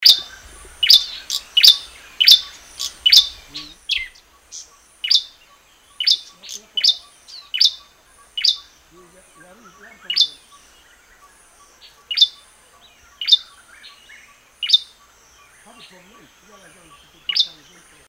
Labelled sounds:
Singing Cisticola (Cisticola cantans)
- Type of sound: song
- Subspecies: adamauae
- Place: Mankon Sacred Forest, Mankon, Cameroon
- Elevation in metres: 1300
- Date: 2012-04-03
- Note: Aggressive song after playback